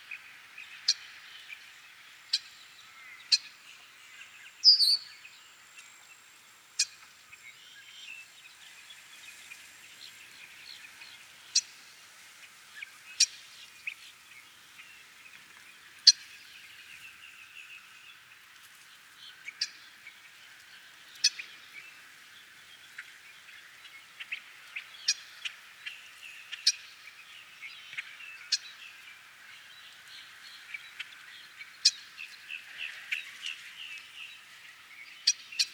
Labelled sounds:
Red-winged Blackbird (Agelaius phoeniceus)